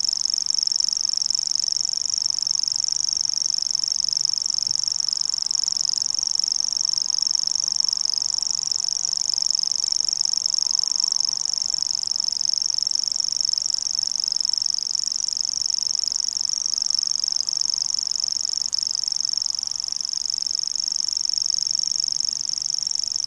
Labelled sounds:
Common Grasshopper Warbler (Locustella naevia)
- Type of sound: song